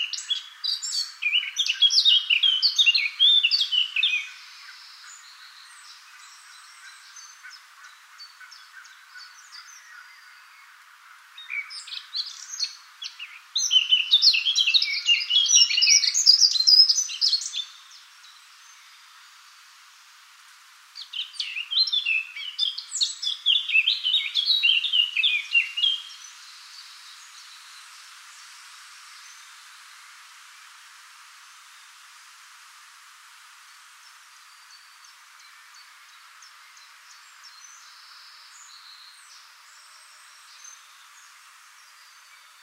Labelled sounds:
Eurasian Blackcap (Sylvia atricapilla)
- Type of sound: song